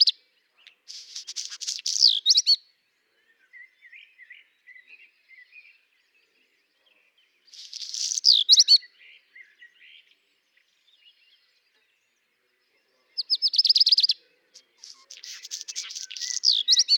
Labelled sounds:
Black Redstart (Phoenicurus ochruros)
- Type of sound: song